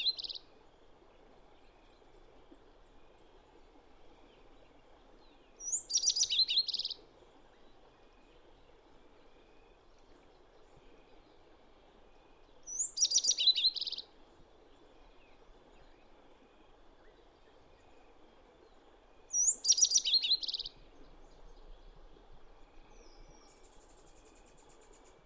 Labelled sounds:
Oaxaca Sparrow (Aimophila notosticta)
- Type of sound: song